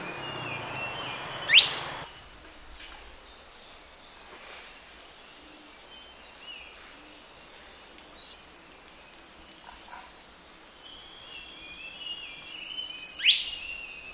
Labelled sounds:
Maroon-backed Whistler (Coracornis raveni)
- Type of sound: call, song
- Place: Lore Lindu National Park, Sulawesi, Indonesia
- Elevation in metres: 1900
- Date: 2013-09-28 11:00